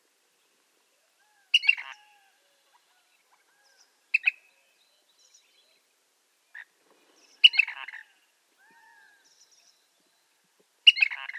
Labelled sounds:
Ash-throated Flycatcher (Myiarchus cinerascens)